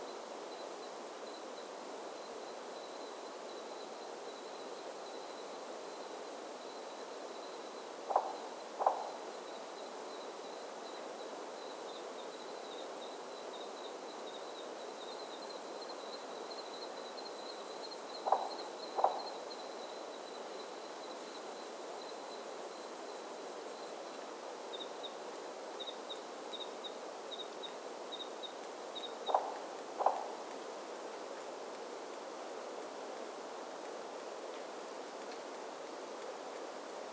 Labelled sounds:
Cinnabar Boobook (Ninox ios)
- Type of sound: song